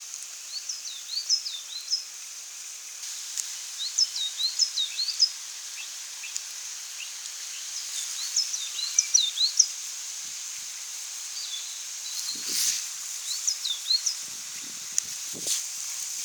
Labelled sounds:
Coal Tit (Periparus ater)
- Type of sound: song
- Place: Arrondissement d'Annecy (near Giez), Haute-Savoie, Auvergne-Rhône-Alpes, France
- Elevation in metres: 550
- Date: 2024-03-09 17:00